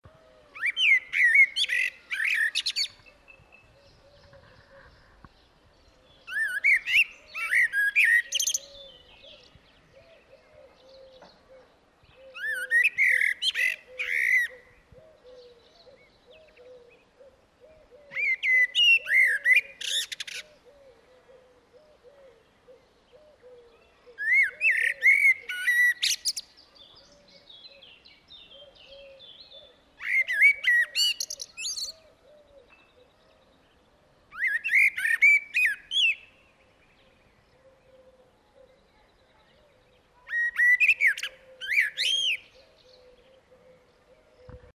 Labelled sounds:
Common Blackbird (Turdus merula)
- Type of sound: song
- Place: Otok Pag, Vlašići and environment, Croatia
- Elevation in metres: 10
- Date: 2022-05-22 17:50